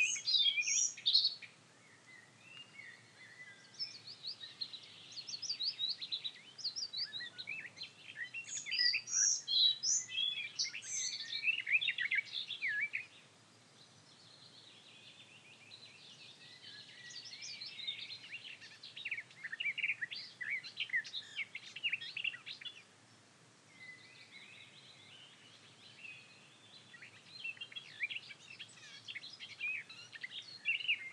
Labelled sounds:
Collared Flycatcher (Ficedula albicollis)
- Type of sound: song